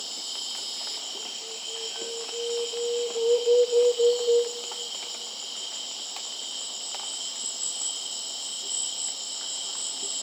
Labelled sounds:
Variegated Antpitta (Grallaria varia)
- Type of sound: song
- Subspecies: varia
- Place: Camp Bonaventure, French Guiana
- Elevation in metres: 60
- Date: 2023-05-20 07:00